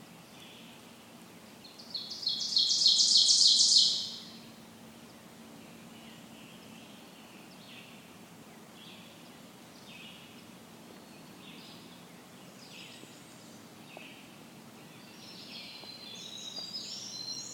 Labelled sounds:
Ovenbird (Seiurus aurocapilla)
- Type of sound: song